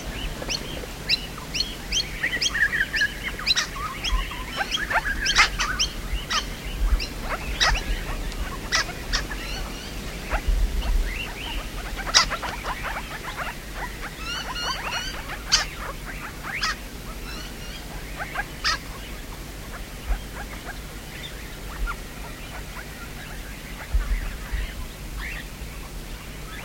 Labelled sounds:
Grey-crowned Babbler (Pomatostomus temporalis)
- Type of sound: call